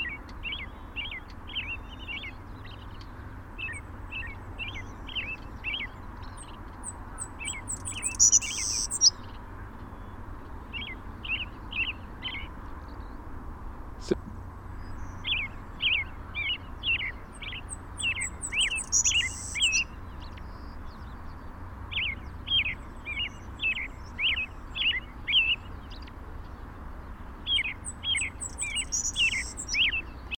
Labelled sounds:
Savannah Sparrow (Passerculus sandwichensis)
- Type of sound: song